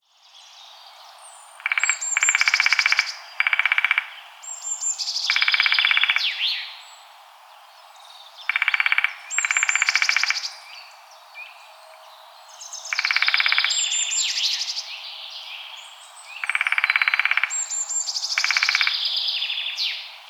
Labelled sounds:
Lesser Spotted Woodpecker (Dryobates minor)
- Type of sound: drumming
- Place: Riesewohld, Dithmarschen, Schleswig-Holstein, Germany
- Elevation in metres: 55
- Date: 2012-03-20
- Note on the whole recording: in mixed dedicuous forest. Bird drumming on dead twigs of a sick oak